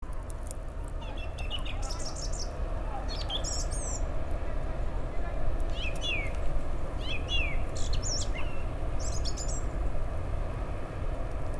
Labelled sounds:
Song Thrush (Turdus philomelos)
- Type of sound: song
- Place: Cheboksary, Gorod Cheboksary, Chuvashia, Russian Federation
- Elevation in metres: 160
- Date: 2018-05-10 20:00